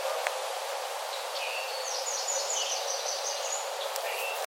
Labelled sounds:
Blackburnian Warbler (Setophaga fusca)
- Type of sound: song
- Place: Grayling Township (near Grayling), Crawford County, Michigan, United States
- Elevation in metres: 380
- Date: 2019-06-23 15:30
- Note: Recorded filtered (DC content) and amplified Warbler singing in old growth forest, Hartwick Pines State Park, MI Scarlet Tanager chick-burr series in background